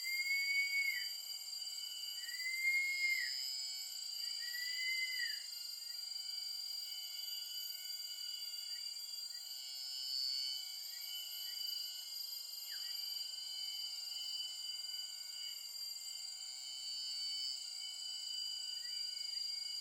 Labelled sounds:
Crested Partridge (Rollulus rouloul)
- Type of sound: call
- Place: Mersing (near Kahang), Johor, Malaysia
- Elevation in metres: 260
- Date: 2023-04-30 11:41